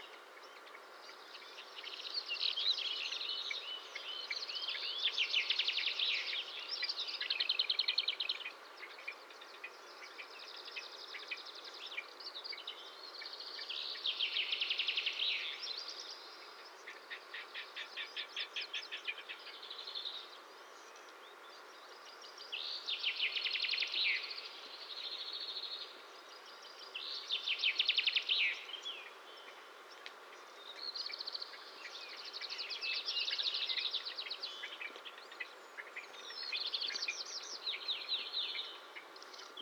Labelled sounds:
Rock Partridge (Alectoris graeca)